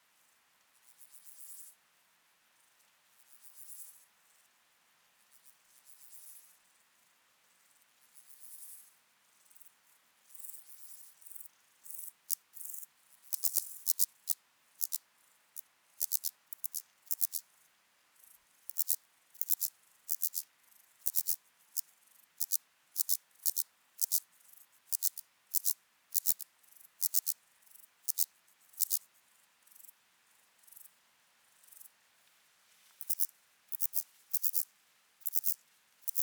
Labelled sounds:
Heath Grasshopper (Chorthippus vagans)
- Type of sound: calling song